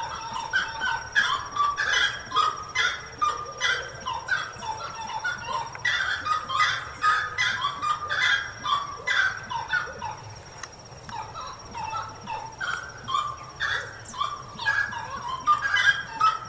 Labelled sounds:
Grey-cowled Wood Rail (Aramides cajaneus)
- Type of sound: song